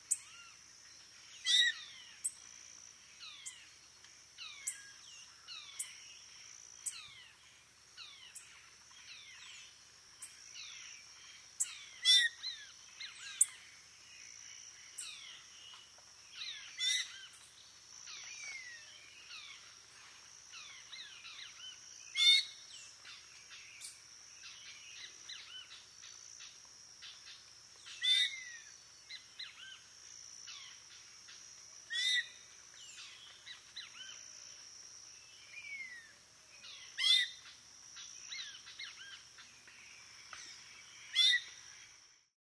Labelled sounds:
Campina Thrush (Turdus arthuri)
- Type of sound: call